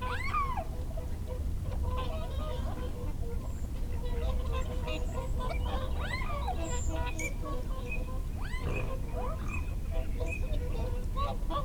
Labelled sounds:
Whooper Swan (Cygnus cygnus)